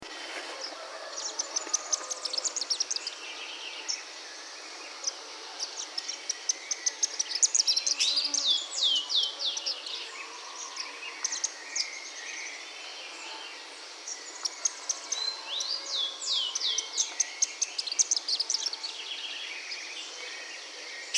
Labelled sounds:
Sick's Swift (Chaetura meridionalis)
- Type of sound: song
- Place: Santo Antônio do Pinhal, Santo Antônio do Pinhal, São Paulo, Brazil
- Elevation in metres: 1000
- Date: 2015-10-18 07:30